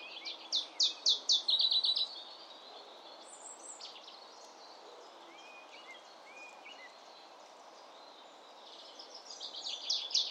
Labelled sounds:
Iberian Chiffchaff (Phylloscopus ibericus)
- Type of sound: song